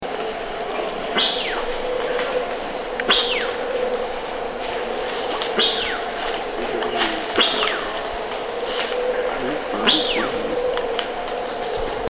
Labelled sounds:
Bare-faced Curassow (Crax fasciolata)
- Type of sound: chamado
- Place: FLONA de Carajás, Parauapebas-PA, Pará, Brazil
- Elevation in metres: 400
- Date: 2014-07-17 07:20